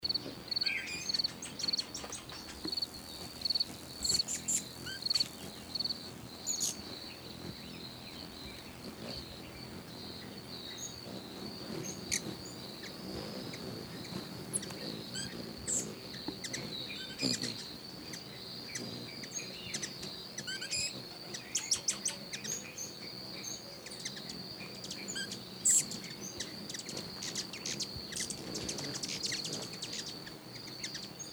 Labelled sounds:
Berylline Hummingbird (Saucerottia beryllina)
- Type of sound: call, flight call, song
- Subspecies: viola
- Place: Portal, Arizona, United States
- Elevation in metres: 1400
- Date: 2013-06-07 05:11
- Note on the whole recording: all recordings from 3-7 June 2013 from Portal are of the same bird, a male; a rarity at this location; best song is at 1:55.2; recording starts with song at 0:00.8, high interaction note 3x at 0:04, soft call at 0:04.8, rattle at 0:12, soft and high cals after 0:15.1, ? at 0:17.1, song 0:20.3, soft and high at 0:25.1, ? high at 0:33.5, a long stretech to song at 1:55.2 and 2:06.5, interaction with Magnificent at 2:54 for two seconds (are the three high notes at 2:55.2 Berylline?? or a Black-chinned??), soft call at 2:59.6 and 3:11.6, rattle 3x at 3:23.2